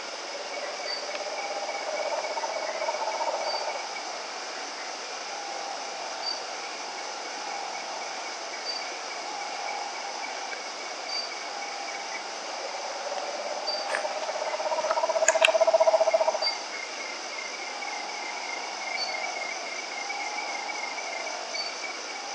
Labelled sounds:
Long-tufted Screech Owl (Megascops sanctaecatarinae)
- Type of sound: song
- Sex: male
- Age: adult
- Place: Laurentino, Santa Catarina, Brazil
- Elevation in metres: 420
- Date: 2021-09-21 19:00
- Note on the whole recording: Dúvida entre Megascops atricapilla - corujinha-sapo e Megascops sanctaecatarinae - corujinha-do-sul